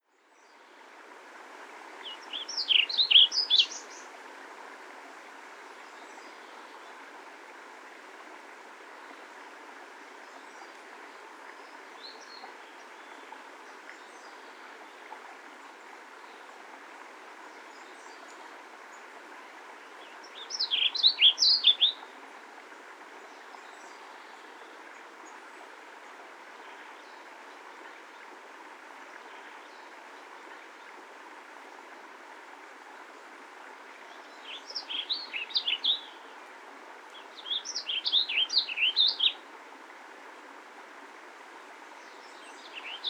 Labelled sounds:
Warbling Vireo (Vireo gilvus)
- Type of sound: song
- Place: Atascadero, Cerro Alto Campground, San Luis Obispo County, California, United States
- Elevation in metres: 300
- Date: 2020-04-25 9:54